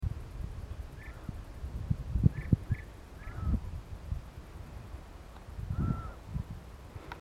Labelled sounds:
European Bee-eater (Merops apiaster)
- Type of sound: flight call
- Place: L'Horta de València (near València), Valencia, Comunidad Valenciana, Spain
- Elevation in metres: 0
- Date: 2019-08-04 12:00